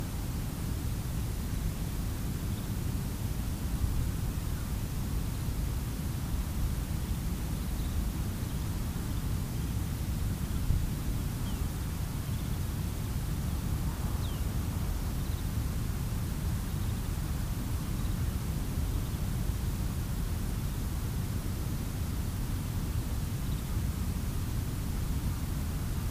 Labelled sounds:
Snow Bunting (Plectrophenax nivalis)
- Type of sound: alarm call, call, flight call, nocturnal flight call
- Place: Filey, North Yorkshire, England, United Kingdom
- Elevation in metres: 40
- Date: 2022-02-07 03:25